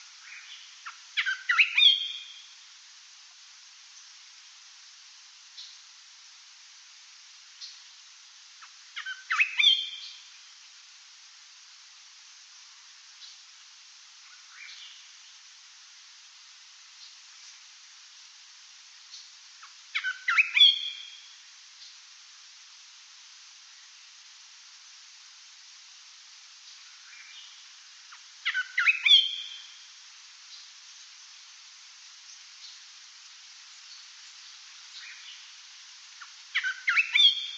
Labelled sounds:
Yellow-throated Greenbul (Arizelocichla chlorigula)
- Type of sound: song
- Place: Ndundulu, Udzungwa Mts, Iringa Region, Tanzania